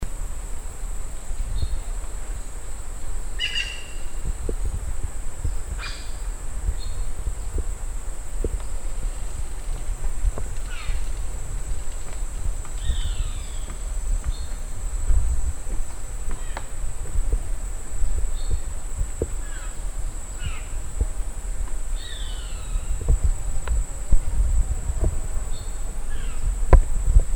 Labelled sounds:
Black-chested Jay (Cyanocorax affinis)
- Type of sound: song
- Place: Bahía Solano, Choco, Colombia
- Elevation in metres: 70
- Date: 2012-11-22 07:00